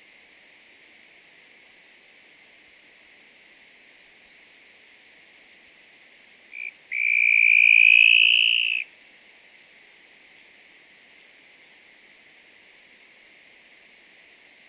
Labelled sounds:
Stripe-headed Antpitta (Grallaria andicolus)
- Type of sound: song